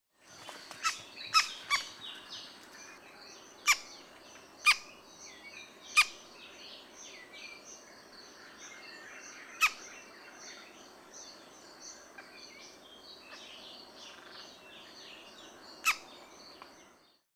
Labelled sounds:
Green Wood Hoopoe (Phoeniculus purpureus)
- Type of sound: call
- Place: Abuko Nature Reserve, Gambia
- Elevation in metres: 10
- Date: 2018-06-19 07:00